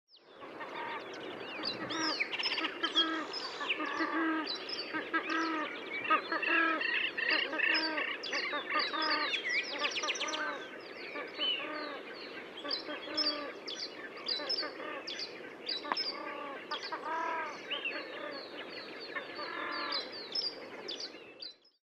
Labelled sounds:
Upland Goose (Chloephaga picta)
- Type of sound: call
- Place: Laguna Sofia, Puerto Natales, XII Región, Chile
- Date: 2018-12-13 07:30